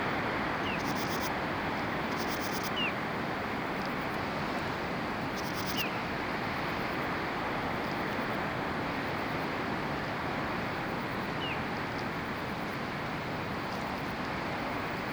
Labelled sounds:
Ruddy Turnstone (Arenaria interpres)
- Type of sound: flight call, nocturnal flight call
- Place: Ouessant, Finistère, Bretagne, France
- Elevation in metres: 20
- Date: 2020-08-23 01:00